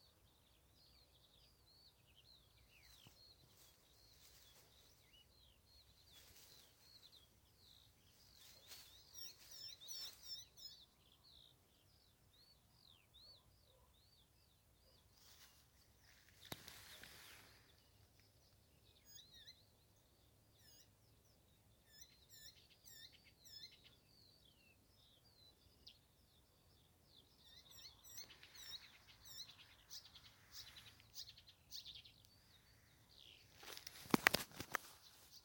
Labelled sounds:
Icterine Warbler (Hippolais icterina)
- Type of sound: song